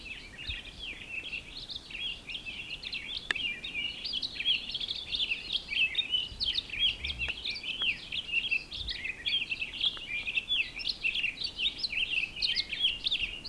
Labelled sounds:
Townsend's Solitaire (Myadestes townsendi)
- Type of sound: song